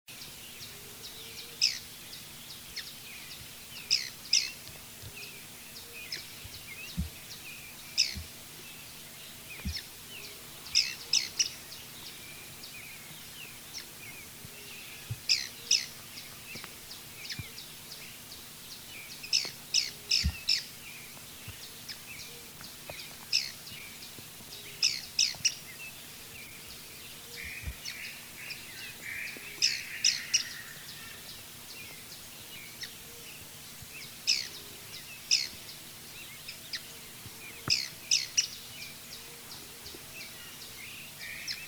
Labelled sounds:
Sclater's Tyrannulet (Phyllomyias sclateri)
- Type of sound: dawn song
- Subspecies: sclateri
- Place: Salta: Gallinato, 1370 m, Argentina
- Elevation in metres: 1400
- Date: 2015-11-03 06:30